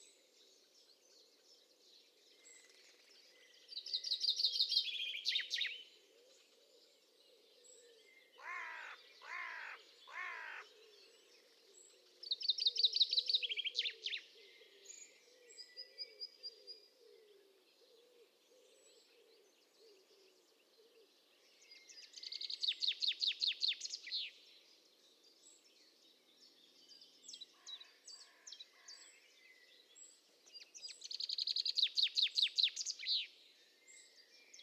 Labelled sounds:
Common Chaffinch (Fringilla coelebs)
- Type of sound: song